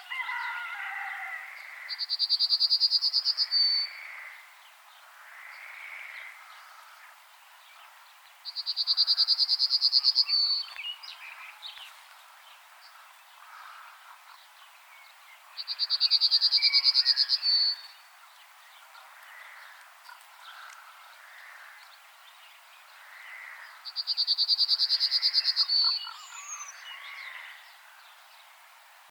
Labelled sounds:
Yellowhammer (Emberiza citrinella)
- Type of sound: song